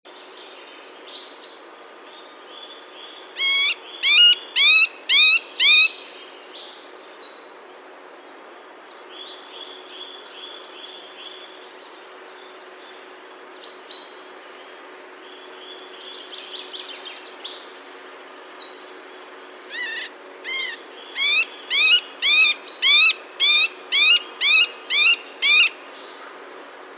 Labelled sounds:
Middle Spotted Woodpecker (Dendrocoptes medius)
- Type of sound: song
- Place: Eyckenstein, Maartensdijk, Netherlands
- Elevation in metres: 10
- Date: 2010-04-02 10:00